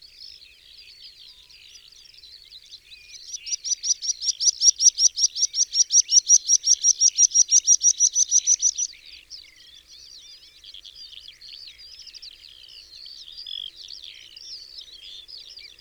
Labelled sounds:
Meadow Pipit (Anthus pratensis)
- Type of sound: song